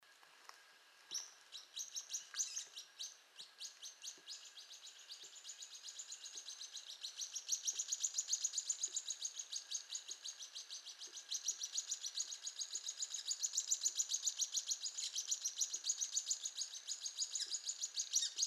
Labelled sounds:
Sulphur-bellied Flycatcher (Myiodynastes luteiventris)
- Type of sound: call
- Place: Rancho Santa Barbara, Sonora, Mexico
- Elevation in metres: 1100
- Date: 2018-05-12 06:55
- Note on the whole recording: pair interaction calls from high in leafless oaks